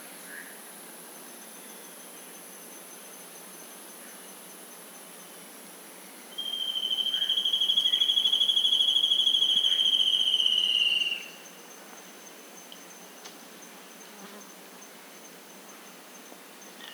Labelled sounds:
Spot-backed Antshrike (Hypoedaleus guttatus)
- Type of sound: song